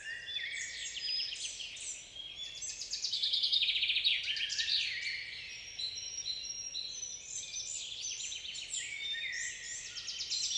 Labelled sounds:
Common Chaffinch (Fringilla coelebs)
- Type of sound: song